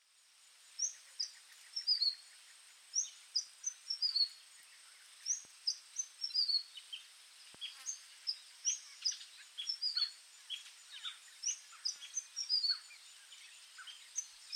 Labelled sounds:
Short-winged Cisticola (Cisticola brachypterus)
- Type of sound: song
- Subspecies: brachypterus
- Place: Obala, Centre, Cameroon
- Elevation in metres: 550
- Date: 2014-12-13 11:00